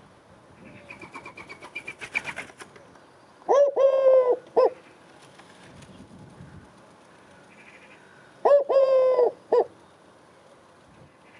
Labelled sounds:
Eurasian Collared Dove (Streptopelia decaocto)